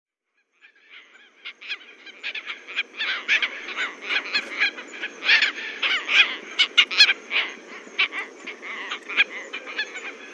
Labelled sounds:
Red-tailed Tropicbird (Phaethon rubricauda)
- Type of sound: call
- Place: Avatiu Valley, Avarua, Rarotonga, Cook Islands, New Zealand
- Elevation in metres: 300
- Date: 2012-08-01 15:15
- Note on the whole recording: Calls of a breeding colony. Birds flying about in front of colony in cliff. Recording equipment: Telinga Pro 7 Stereo Dat Mic, Sound devices 702